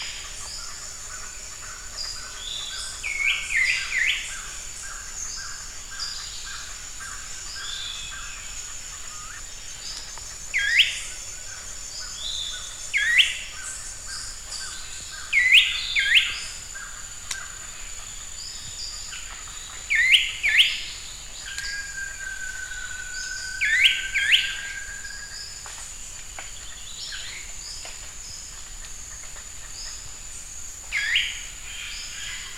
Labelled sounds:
Blue-backed Manakin (Chiroxiphia pareola)
- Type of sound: song
- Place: Gareno Lodge, Napo, Ecuador
- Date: 2006-02-19 07:00
- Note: ID certainty 100%. (Archiv. tape 193 side B track 7 seq. A)